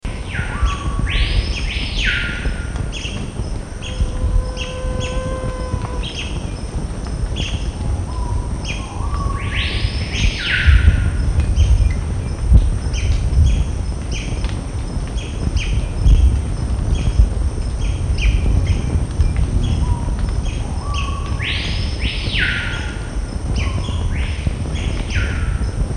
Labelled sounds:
White-crested Spadebill (Platyrinchus platyrhynchos)
- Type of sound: call, song
- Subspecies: amazonicus
- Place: Mato Grosso; Rio Cristalino, near Cristalino Jungle Lodge, from the tower, Brazil
- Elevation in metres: 240
- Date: 1996-11-12 10:00